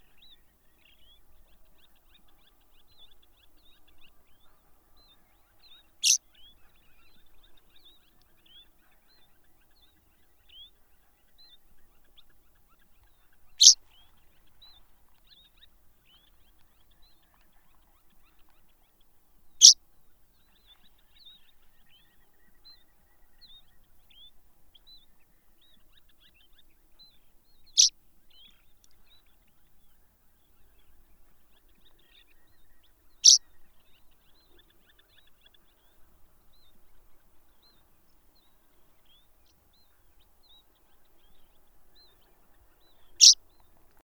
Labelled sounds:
Correndera Pipit (Anthus correndera)
- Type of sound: call